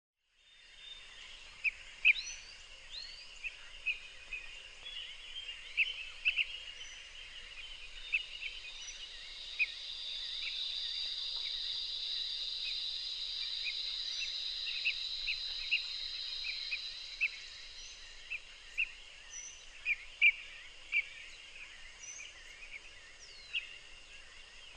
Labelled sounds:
Rosy Bee-eater (Merops malimbicus)
- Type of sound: call
- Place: Kakum National Park, Ghana
- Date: 2022-03-22 09:00